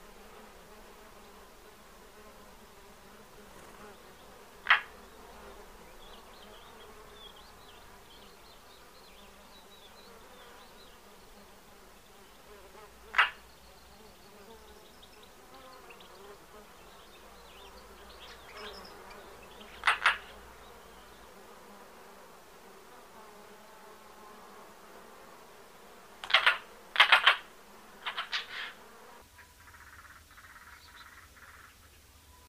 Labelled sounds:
European Roller (Coracias garrulus)
- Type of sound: call